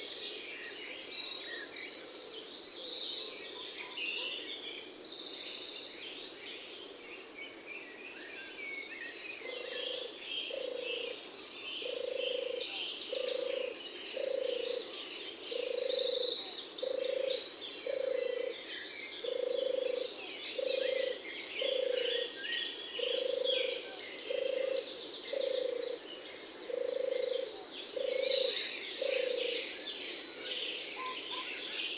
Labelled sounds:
European Turtle Dove (Streptopelia turtur)
- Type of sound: song